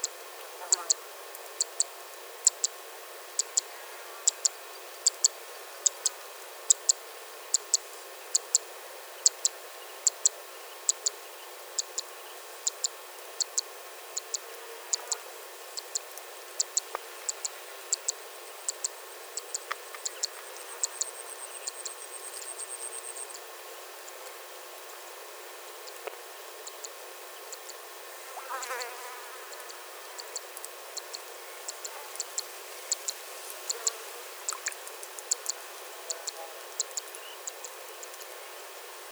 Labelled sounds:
Zitting Cisticola (Cisticola juncidis)
- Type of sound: flight call